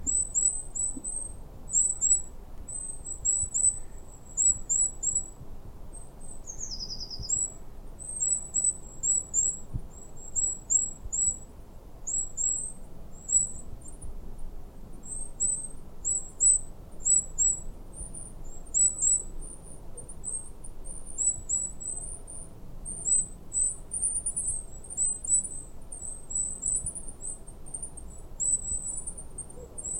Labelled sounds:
Goldcrest (Regulus regulus)
- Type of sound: call
- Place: Hapert, Bladel, Noord-Brabant, Netherlands
- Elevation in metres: 40
- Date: 2017-01-21 10:25